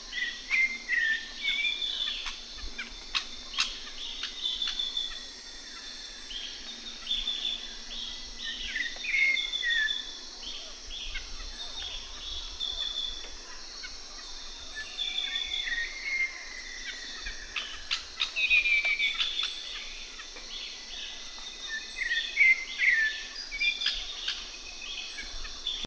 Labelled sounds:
Red-crowned Ant Tanager (Habia rubica)